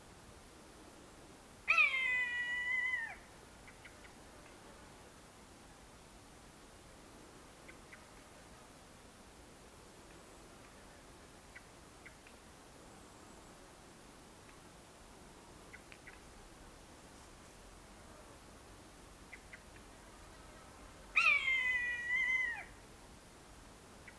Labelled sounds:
Common Buzzard (Buteo buteo)
- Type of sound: begging call